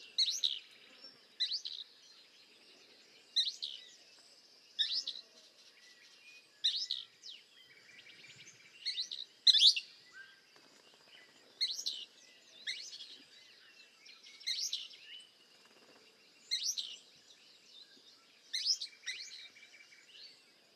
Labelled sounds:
Thick-billed Kingbird (Tyrannus crassirostris)
- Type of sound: call